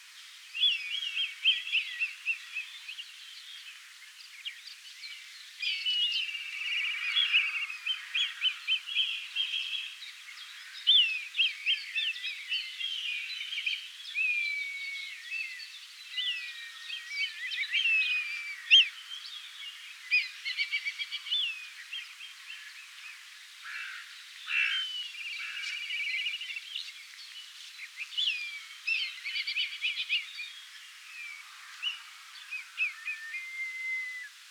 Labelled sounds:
Red Kite (Milvus milvus)
- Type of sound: call
- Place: Gennacher Moos (near Langerringen), Schwaben, Bayern, Germany
- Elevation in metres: 550
- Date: 2014-05-10 12:53
- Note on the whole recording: four Red Kites and one, sometimes two Black Kites circle over the fieldmark, calling together. HPF, because a tractor worked in background